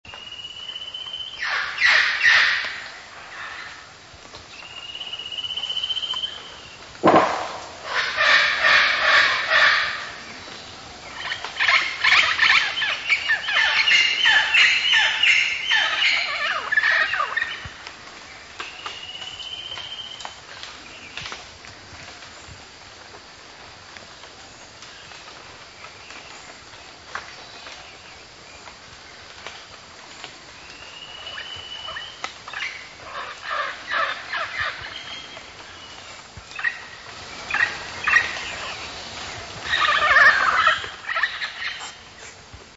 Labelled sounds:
Red-lored Amazon (Amazona autumnalis)
- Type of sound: song
- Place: Intersection Sylvester Road/Bajo Trail, Chan Chich, Belize
- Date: 2000-03-26